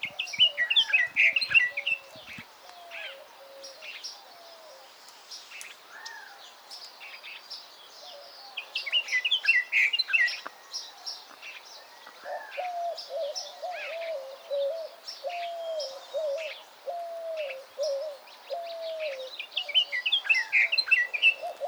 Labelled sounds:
Scott's Oriole (Icterus parisorum)
- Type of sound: song